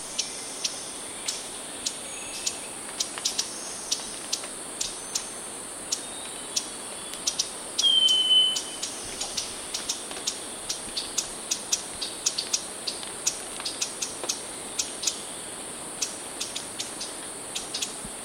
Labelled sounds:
Eyebrowed Wren-Babbler (Napothera epilepidota)
- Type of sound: call
- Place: Cikaniki Research Station, Gunung Halimun Salak NP, Nanggung, Bogor, Jawa Barat, Indonesia
- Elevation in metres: 1100
- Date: 2015-04-26 09:00
- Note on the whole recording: 2 birds calling from different locations. One doing "tch...tch.." call and another the "piuuuuuuu" call